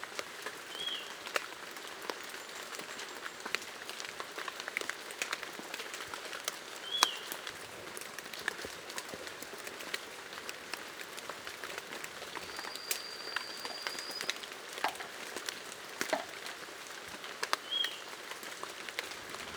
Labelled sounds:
Ochre-fronted Antpitta (Grallaricula ochraceifrons)
- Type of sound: call
- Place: ECOAN Lodge, Abra Patricia, Peru
- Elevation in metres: 2300
- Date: 2022-11-16 09:30